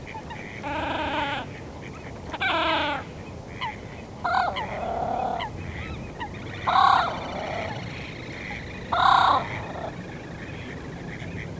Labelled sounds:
Great Crested Grebe (Podiceps cristatus)
- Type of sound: nocturnal calls
- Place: Arrondissement de Montbard (near Époisses), Côte-d'Or, Bourgogne-Franche-Comté, France
- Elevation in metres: 240
- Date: 2022-03-15 05:24